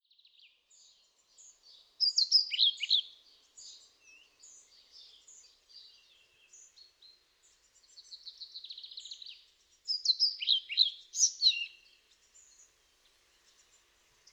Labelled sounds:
European Pied Flycatcher (Ficedula hypoleuca)
- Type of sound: song
- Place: Norra Långsbo, Delsbo, Hälsingland, Sweden
- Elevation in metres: 50
- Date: 2021-07-01 06:46